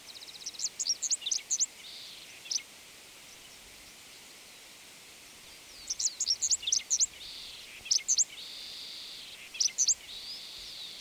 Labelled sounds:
Correndera Pipit (Anthus correndera)
- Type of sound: song